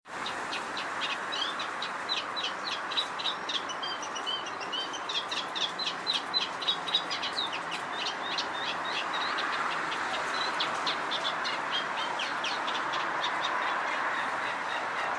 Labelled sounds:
Eurasian Reed Warbler (Acrocephalus scirpaceus)
- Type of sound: song
- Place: Heiligenberg (Heidelberg), Karlsruhe, Baden-Württemberg, Germany
- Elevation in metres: 440
- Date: 2019-05-23 07:49